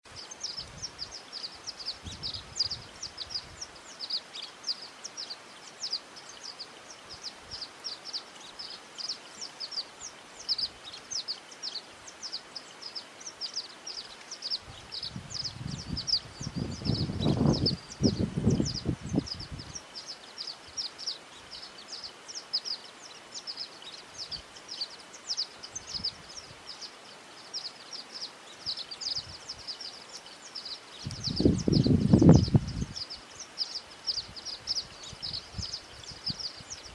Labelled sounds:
Glossy Flowerpiercer (Diglossa lafresnayii)
- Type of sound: song
- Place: Parque Nacional Podocarpus - Cajanuma, Loja, Ecuador
- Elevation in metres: 3000
- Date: 2011-06-21 10:00